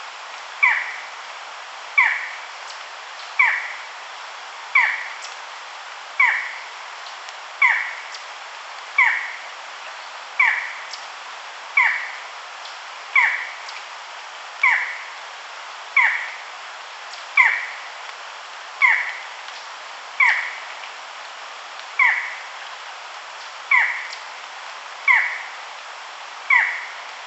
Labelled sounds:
Barred Forest Falcon (Micrastur ruficollis)
- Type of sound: song